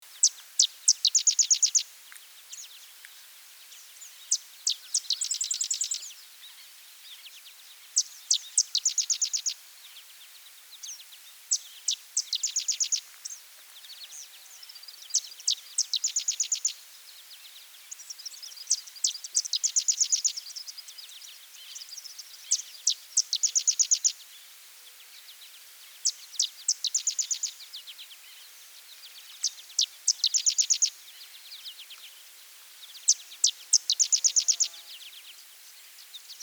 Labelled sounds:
Sedge Wren (Cistothorus stellaris)
- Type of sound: song
- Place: Glacial Lakes State Park, Pope County, Minnesota, United States
- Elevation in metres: 380
- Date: 2018-07-24 05:50
- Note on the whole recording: Individual A singing from tallgrass prairie before sunrise